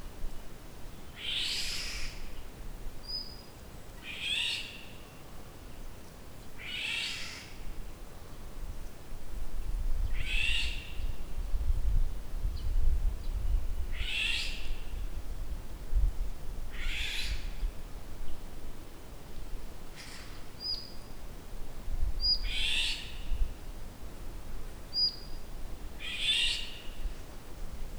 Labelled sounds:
Eurasian Golden Oriole (Oriolus oriolus)
- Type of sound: alarm call